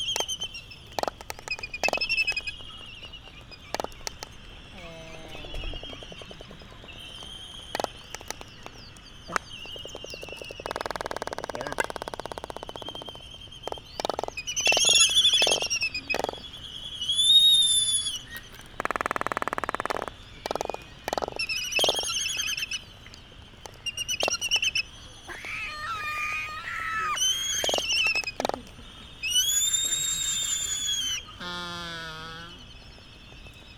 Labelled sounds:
Laysan Albatross (Phoebastria immutabilis)
- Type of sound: call